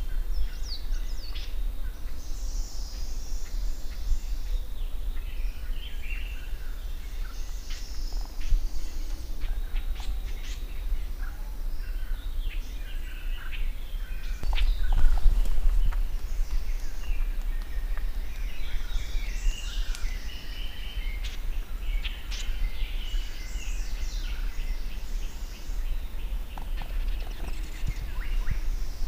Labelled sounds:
Banded Wattle-eye (Platysteira laticincta)
- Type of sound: call